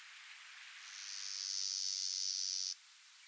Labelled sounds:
Chinese Bush Warbler (Locustella tacsanowskia)
- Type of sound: song
- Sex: male
- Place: Batshireet, Khentii, Mongolia
- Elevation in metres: 1200
- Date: 2016-06-11 06:00